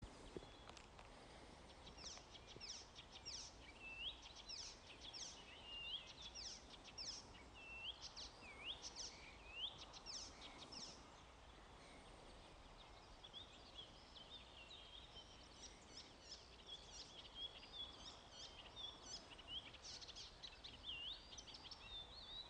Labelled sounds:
Icterine Warbler (Hippolais icterina)
- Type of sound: song
- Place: Strängnäs Municipality, Södermanlands län, Sweden
- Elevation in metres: 20
- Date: 2019-06-11 06:45